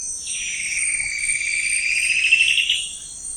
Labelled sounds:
Striped Woodcreeper (Xiphorhynchus obsoletus)
- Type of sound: song
- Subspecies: palliatus
- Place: Napo Wildlife Center, Orellana, Ecuador
- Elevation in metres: 300
- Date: 2011-06-18 7:00
- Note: Natural vocalization. Single burst